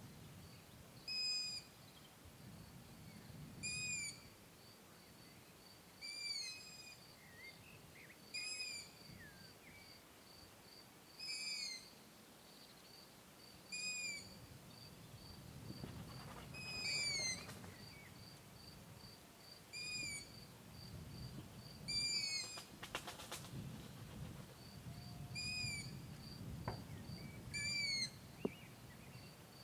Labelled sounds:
Long-eared Owl (Asio otus)
- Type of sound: begging call